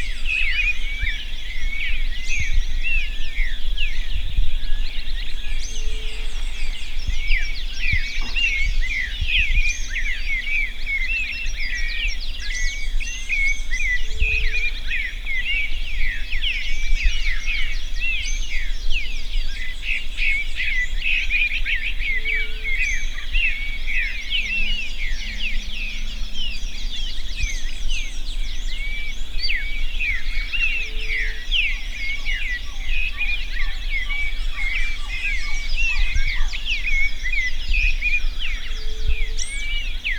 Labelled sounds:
Pale-breasted Thrush (Turdus leucomelas)
- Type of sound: song